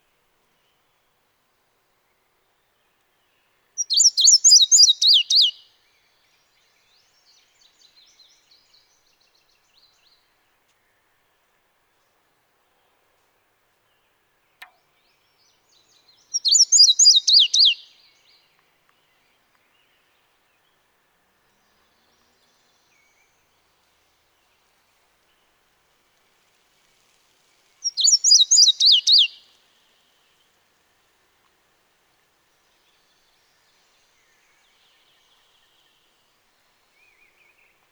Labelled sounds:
Indigo Bunting (Passerina cyanea)
- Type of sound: song